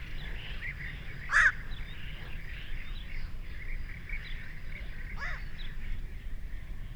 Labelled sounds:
Black-crowned Night Heron (Nycticorax nycticorax)
- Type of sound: flight call
- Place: Mas d'Agon, Camargue, France
- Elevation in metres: 0
- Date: 2023-07-24 08:30